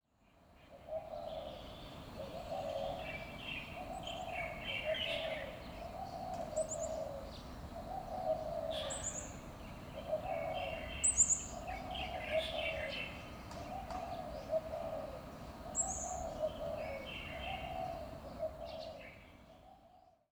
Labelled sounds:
Yellow-bellied Tit (Pardaliparus venustulus)
- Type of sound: call, flight call
- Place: Tianlin Community, Shanghai, China
- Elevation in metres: 10
- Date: 2022-10-20 06:02